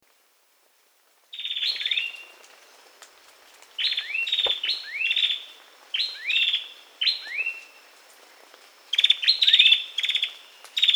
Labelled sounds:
Olive-backed Tailorbird (Orthotomus sepium)
- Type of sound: song
- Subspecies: sepium
- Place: Gunung Rinjani, above Senaru, Lombok, West Nusa Tenggara, Indonesia
- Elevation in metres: 600
- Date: 2012-11-13 13:21
- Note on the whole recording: Probably the same bird(s) as on XC166517, in response to playback